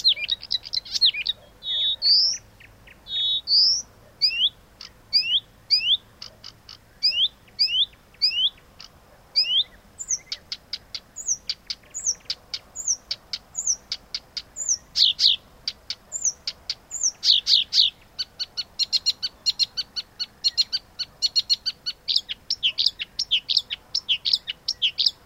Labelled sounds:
Blyth's Reed Warbler (Acrocephalus dumetorum)
- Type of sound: song